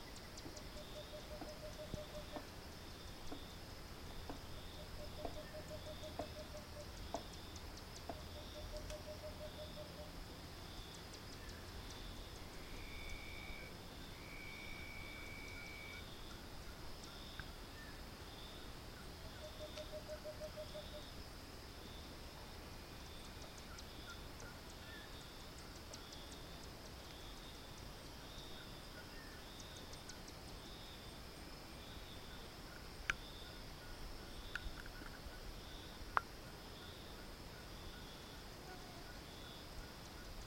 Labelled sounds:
Whiskered Screech Owl (Megascops trichopsis)
- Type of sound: song